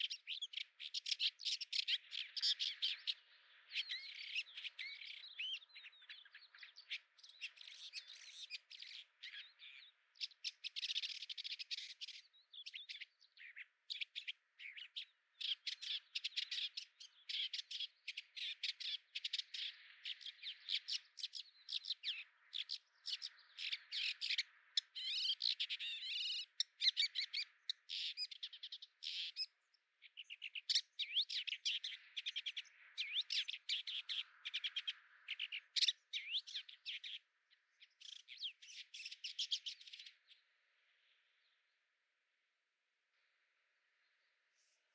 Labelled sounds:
Woodchat Shrike (Lanius senator)
- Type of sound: song